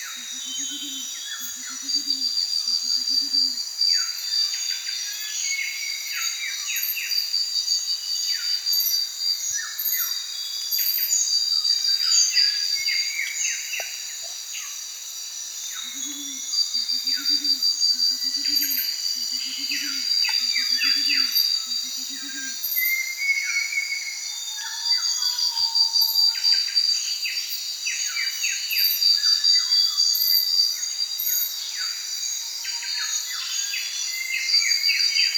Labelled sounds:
Zoe's Imperial Pigeon (Ducula zoeae)
- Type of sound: song
- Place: Nimbokrang, Papua, Indonesia
- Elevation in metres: 70
- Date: 2018-08-23 10:00